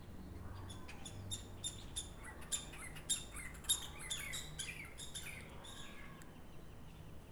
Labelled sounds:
Groove-billed Ani (Crotophaga sulcirostris)
- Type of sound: call
- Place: Cuernavaca, Cuernavaca, Morelos, Mexico
- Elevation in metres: 1600
- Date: 2023-03-05 08:30